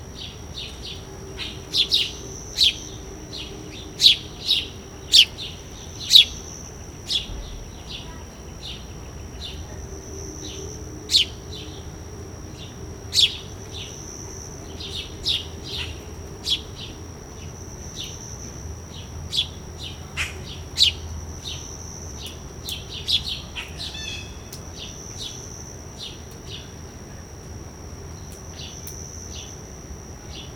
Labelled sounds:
House Sparrow (Passer domesticus)